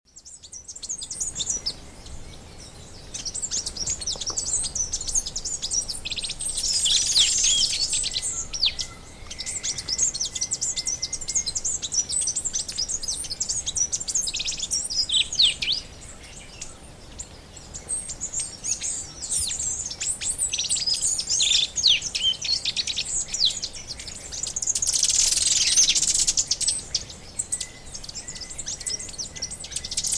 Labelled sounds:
Blue-backed Conebill (Conirostrum sitticolor)